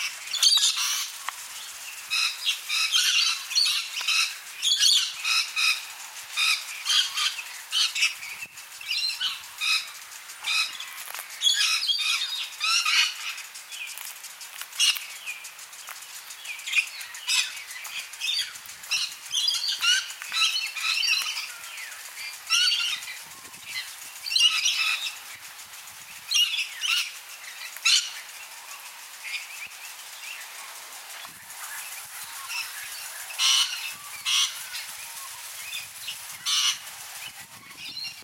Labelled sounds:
Red-collared Lorikeet (Trichoglossus rubritorquis)
- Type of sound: call
- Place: Pine Creek, Victoria - Daly Shire, Northern Territory, Australia
- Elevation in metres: 200
- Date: 2019-09-01 11:00
- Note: Calls from a flock of 8 individuals in the interior palm trees at Lazy Lizard Caravan Park, Pine Creek